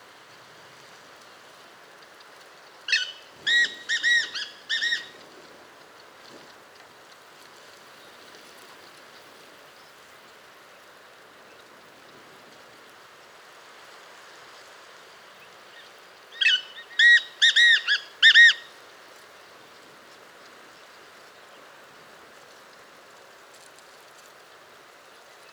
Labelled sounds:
Black Francolin (Francolinus francolinus)
- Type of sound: song